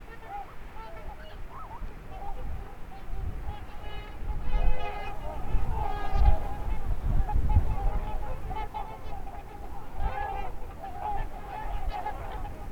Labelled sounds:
Trumpeter Swan (Cygnus buccinator)
- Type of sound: call
- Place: Swift Dam Area, Pondera County, Montana, United States
- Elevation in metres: 1400
- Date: 2016-11-19 17:35